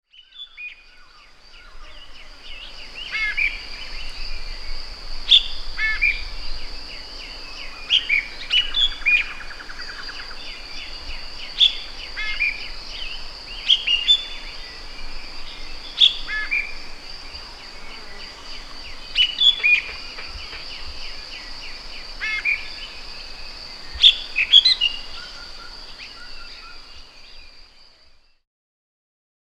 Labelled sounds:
Chestnut Bulbul (Hemixos castanonotus)
- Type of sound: song
- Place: Tam Dao, Vietnam
- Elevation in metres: 800